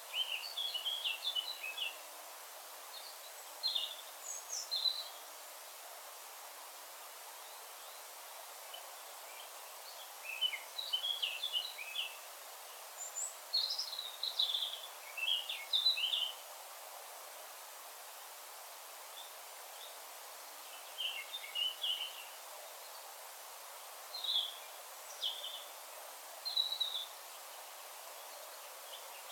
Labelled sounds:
European Robin (Erithacus rubecula)
- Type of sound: song